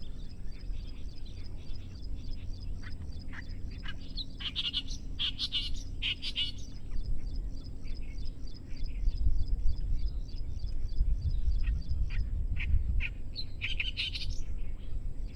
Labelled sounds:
Clamorous Reed Warbler (Acrocephalus stentoreus)
- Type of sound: song
- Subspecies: brunnescens
- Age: adult
- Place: Al Jubayl, Al Gobil, Eastern Province, Saudi Arabia
- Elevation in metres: 0
- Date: 2020-06-28 07:48
- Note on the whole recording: The recording is unmodified. The bird was singing from a dense reed bed of phragmites reeds on a calm windless day shortly after 08:00. The sex of bird is unknown